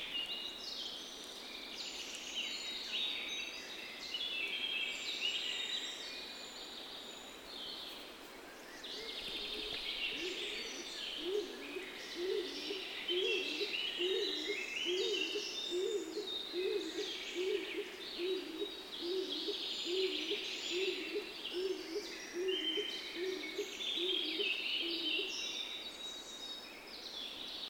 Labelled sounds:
Stock Dove (Columba oenas)
- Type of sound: song